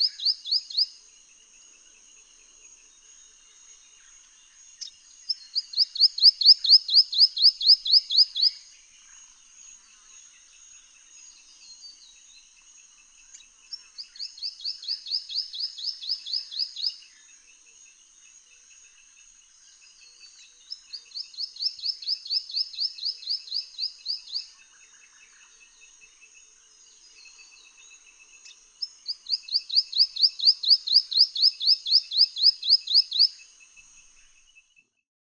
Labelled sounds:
Lemon-bellied Crombec (Sylvietta denti)
- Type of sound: song